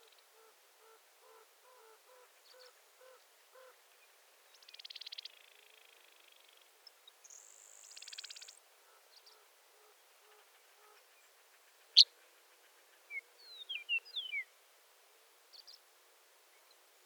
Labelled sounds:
Eastern Meadowlark (Sturnella magna)
- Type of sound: call